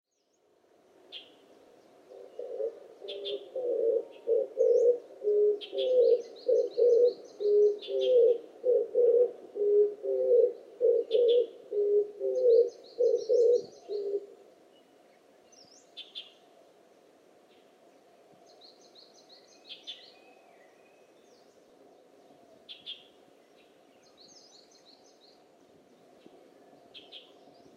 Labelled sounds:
Oriental Turtle Dove (Streptopelia orientalis)
- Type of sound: song
- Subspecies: orientalis
- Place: Cape Nanhui, China
- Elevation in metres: 0
- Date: 2020-05-03 11:30